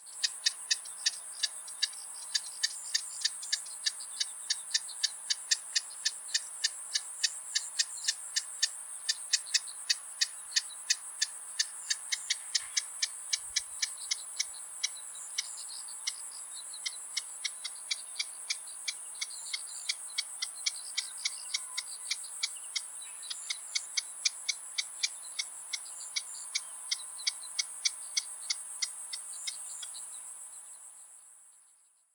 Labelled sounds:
Lanceolated Warbler (Locustella lanceolata)
- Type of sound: call
- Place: That Luang lake & fields, Vientiane Prefecture, Laos
- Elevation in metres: 170
- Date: 2021-10-22 10:00
- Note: Migrant calling from low in dense bushes